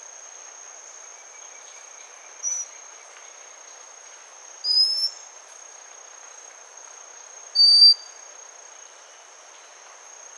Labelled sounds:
Southern Nightingale-Wren (Microcerculus marginatus)
- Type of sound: song
- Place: Rio Claro, Doradal, Antioquia, Colombia
- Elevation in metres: 400
- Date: 2018-07-16 06:20
- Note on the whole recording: Full strophe